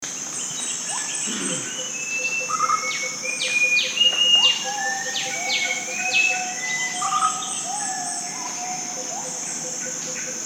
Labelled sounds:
Sooty-capped Babbler (Malacopteron affine)
- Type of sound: song
- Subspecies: affine
- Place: Johor, Panti Forest Reserve, Bunker Trail, cKm5, Malaysia
- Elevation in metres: 50
- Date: 2012-12-01 07:05
- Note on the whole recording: The forest in the lower parts of Panti have been logged and almost none of the large dipterocarps expected are present. However, the forest is still in good condition and slowly recovering